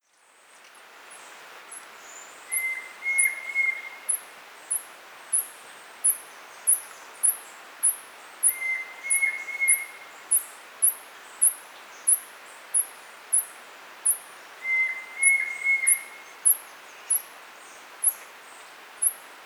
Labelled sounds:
White-bellied Antpitta (Grallaria hypoleuca)
- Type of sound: song
- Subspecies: castanea
- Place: Cabañas San Isidro, Cosanga, Napo, Ecuador
- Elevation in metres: 2100
- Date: 2015-02-26 13:00
- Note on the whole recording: Same bird as XC224724. Sennheiser ME66 +FEL 3.5 MX + Sony M10; high-pass filter (1000Hz, 6dB)